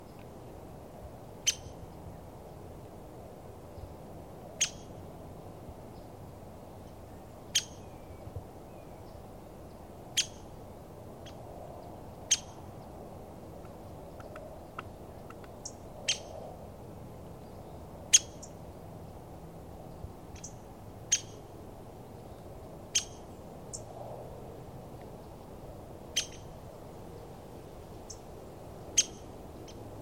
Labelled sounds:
Ladder-backed Woodpecker (Dryobates scalaris)
- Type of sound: call
- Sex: male
- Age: adult
- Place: Choke Canyon State Park, Texas, United States
- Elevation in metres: 70
- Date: 2020-12-15 07:30
- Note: Adult male bird feeding in a hardwood tree near a trail at a distance of 25 feet from recordist